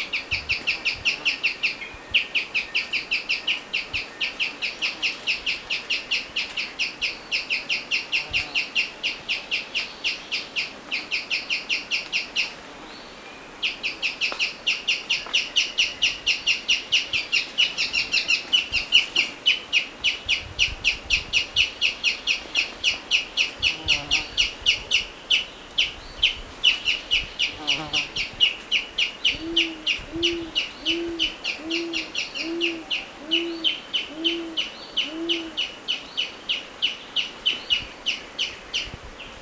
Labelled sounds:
Yellow-whiskered Greenbul (Eurillas latirostris)
- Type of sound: call